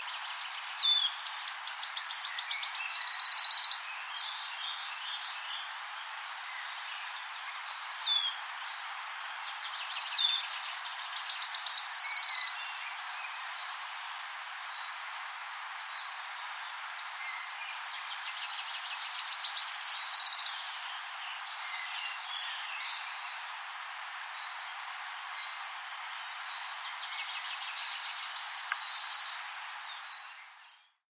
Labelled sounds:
Wood Warbler (Phylloscopus sibilatrix)
- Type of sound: call, song
- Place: Habkern, Interlaken District, Canton of Bern, Switzerland
- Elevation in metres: 1300
- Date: 2017-06-11 07:00
- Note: same ind. as XC380019